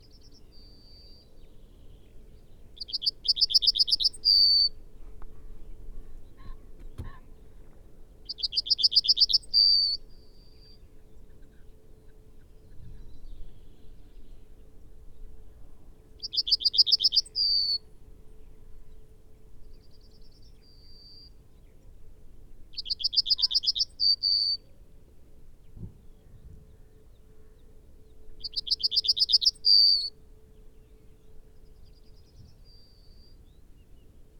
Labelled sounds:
Yellowhammer (Emberiza citrinella)
- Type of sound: song
- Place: Ryedale District (near Helperthorpe), North Yorkshire, England, United Kingdom
- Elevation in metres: 90
- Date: 2016-03-06 06:51